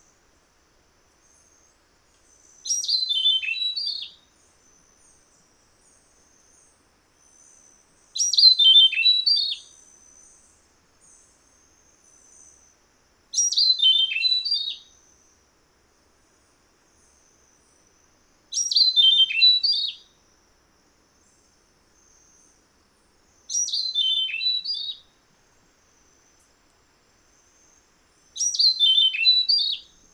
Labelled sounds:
Black-headed Nightingale-Thrush (Catharus mexicanus)
- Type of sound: song